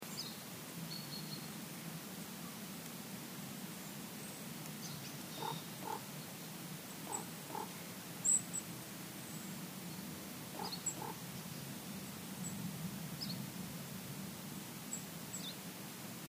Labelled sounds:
Common Chiffchaff (Phylloscopus collybita)
- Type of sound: call
- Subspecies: abietinus
- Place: Middle Vistula River near Warsaw, Poland
- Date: 2009-10-18 14:00